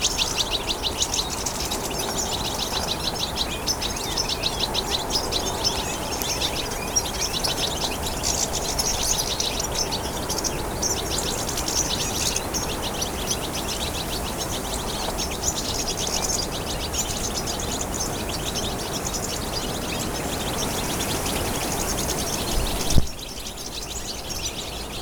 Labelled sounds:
European Goldfinch (Carduelis carduelis)
- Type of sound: call